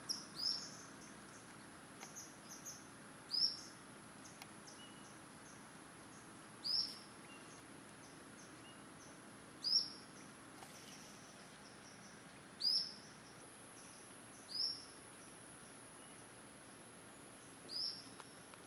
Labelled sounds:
Yellow-olive Flatbill (Tolmomyias sulphurescens)
- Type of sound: call
- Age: adult
- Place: Fazenda São Miguel, Itajá, Goiás, Brazil
- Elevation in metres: 550
- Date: 2024-01-20 15:31
- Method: in the hand